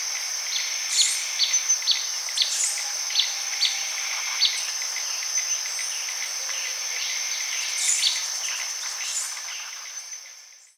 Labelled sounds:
Blackish Pewee (Contopus nigrescens)
- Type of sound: call
- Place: Reserva Maycu, Nangaritza, Provincia de Zamora Chinchipe, Ecuador
- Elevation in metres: 1000
- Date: 2022-02-17 17:00